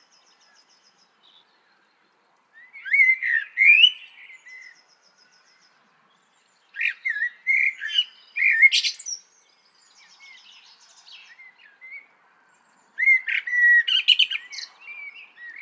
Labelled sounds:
Common Blackbird (Turdus merula)
- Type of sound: song